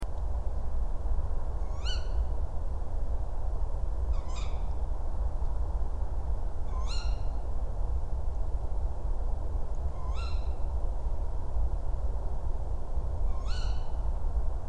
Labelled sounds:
Tawny Owl (Strix aluco)
- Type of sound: call
- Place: Bagmere Nature Reserve, Cheshire, United Kingdom
- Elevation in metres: 70
- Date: 2018-03-06 22:30